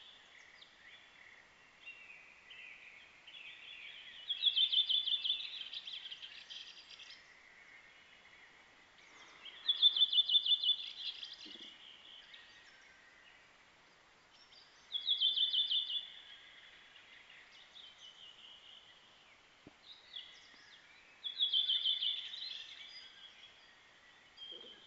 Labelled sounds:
Redwing (Turdus iliacus)
- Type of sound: song